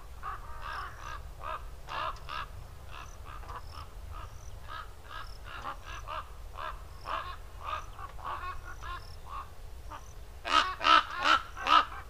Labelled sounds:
Northern Raven (Corvus corax)